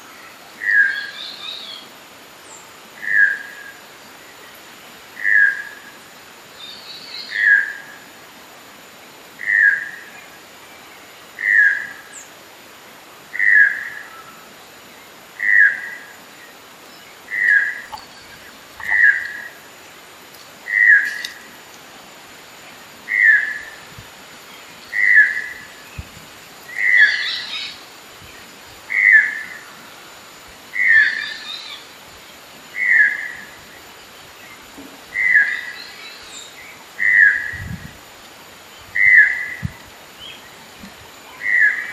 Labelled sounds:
Channel-billed Toucan (Ramphastos vitellinus)
- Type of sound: song
- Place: Goiânia, Goiás, Fazenda Lageado, Brazil
- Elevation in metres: 900
- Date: 2021-07-05 7:58